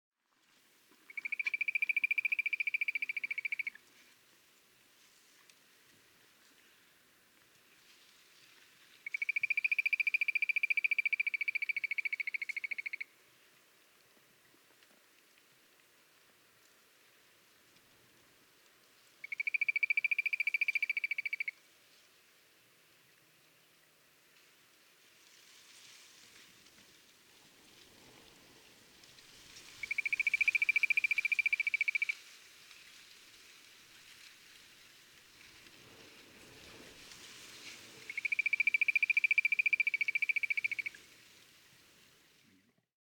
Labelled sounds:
Olive-crowned Crescentchest (Melanopareia maximiliani)
- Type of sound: song
- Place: Pampa de Achala, Córdoba, Argentina
- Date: 2013-10-26 12:00